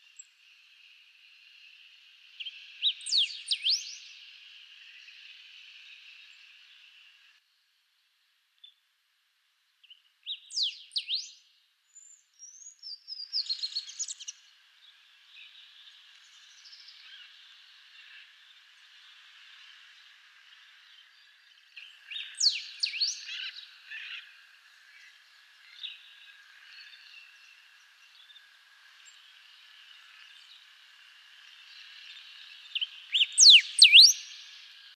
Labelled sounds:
Golden-billed Saltator (Saltator aurantiirostris)
- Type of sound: song